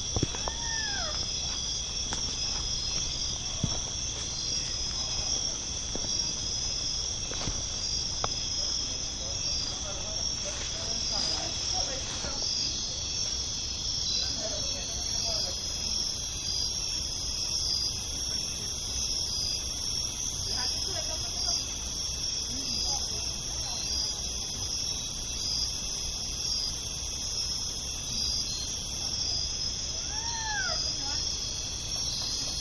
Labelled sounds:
Black-and-white Owl (Strix nigrolineata)
- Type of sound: song